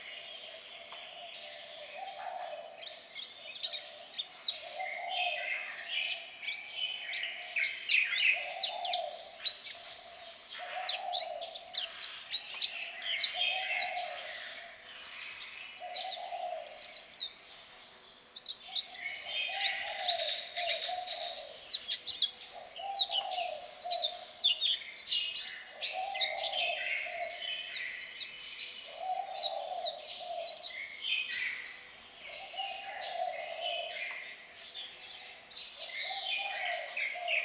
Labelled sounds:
Swinhoe's White-eye (Zosterops simplex)